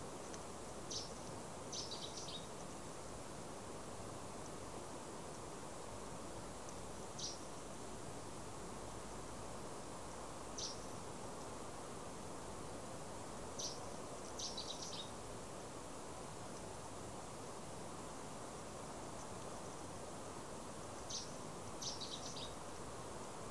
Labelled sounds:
Cetti's Warbler (Cettia cetti)
- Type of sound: song